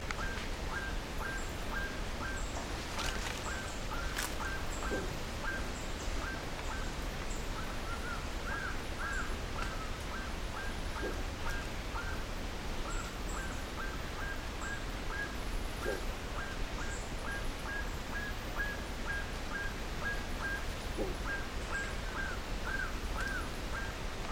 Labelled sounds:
Cauca Guan (Penelope perspicax)
- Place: Santuario Otun-Quimbaya.Pereira. Colombia, Colombia
- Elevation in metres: 1950
- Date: 2008-07-20 7:20